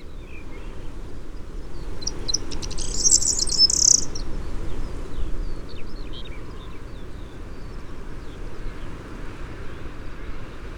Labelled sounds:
Corn Bunting (Emberiza calandra)
- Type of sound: song